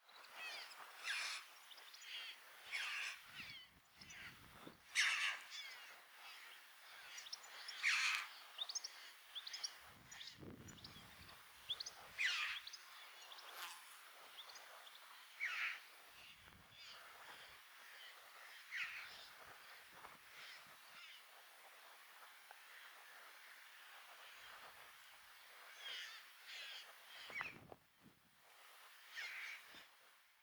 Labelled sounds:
Red-billed Chough (Pyrrhocorax pyrrhocorax)
- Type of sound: call
- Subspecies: pyrrhocorax
- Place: Rhossili, Gower, Wales, United Kingdom
- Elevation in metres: 50
- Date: 2015-07-18 15:00
- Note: Up to 9 birds together. Fairly windy conditions, partially filtered out